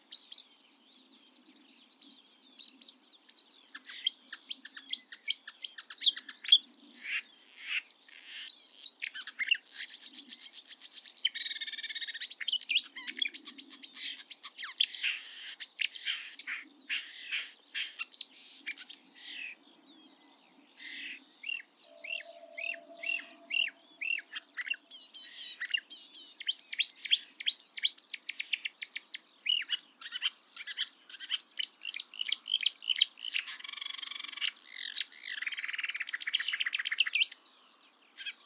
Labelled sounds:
Marsh Warbler (Acrocephalus palustris)
- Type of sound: song